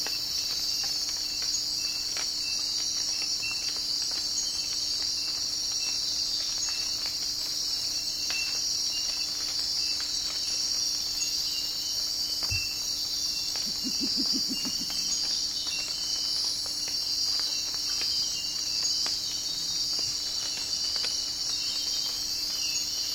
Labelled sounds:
Spectacled Owl (Pulsatrix perspicillata)